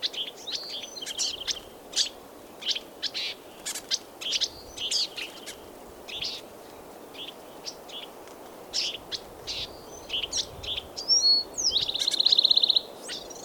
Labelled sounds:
Bewick's Wren (Thryomanes bewickii)